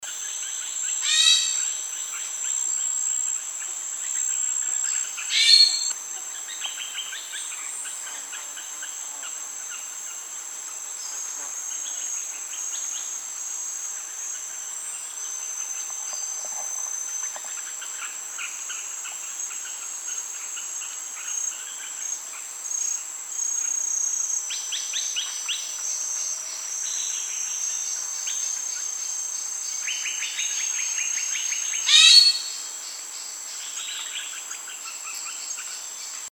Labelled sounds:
Hair-crested Drongo (Dicrurus hottentottus)
- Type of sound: song
- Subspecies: viridinitens
- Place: North Siberut, Kepulauan Mentawai, West Sumatra, Indonesia
- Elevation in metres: 50
- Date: 2019-08-23 08:55